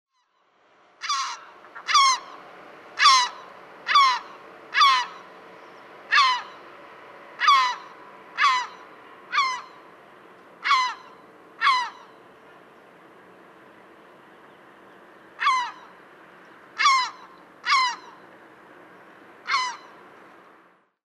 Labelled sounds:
Kelp Gull (Larus dominicanus)
- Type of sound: call
- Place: South of Lambert's Bay, Western Cape, South Africa
- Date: 2017-09-24 06:00